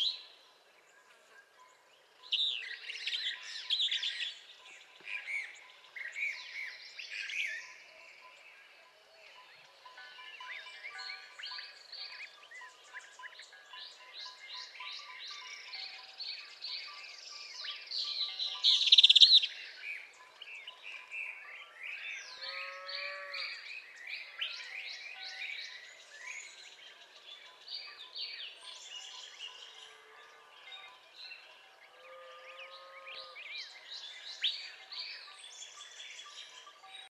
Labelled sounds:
Curve-billed Thrasher (Toxostoma curvirostre)
- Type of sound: call